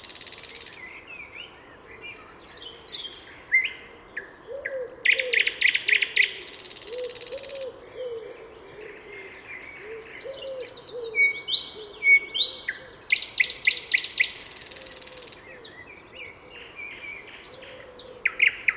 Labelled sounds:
Thrush Nightingale (Luscinia luscinia)
- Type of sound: song